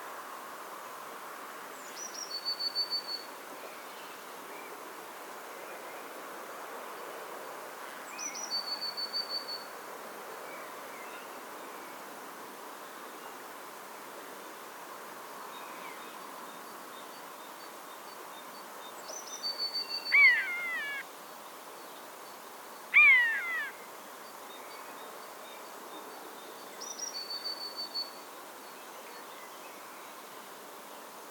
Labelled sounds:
Common Buzzard (Buteo buteo)
- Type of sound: flight call